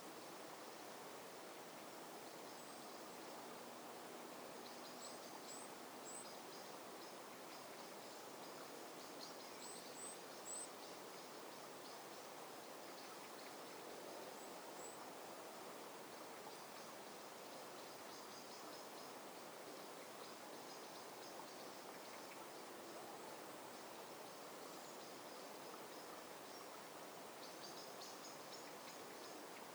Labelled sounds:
Common Blackbird (Turdus merula)